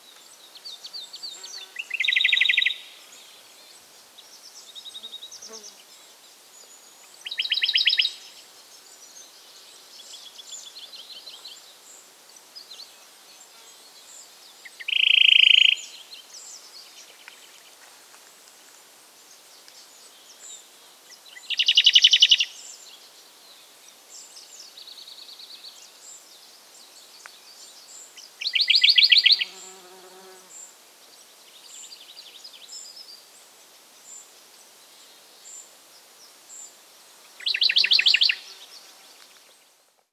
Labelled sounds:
Radde's Warbler (Phylloscopus schwarzi)
- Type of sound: song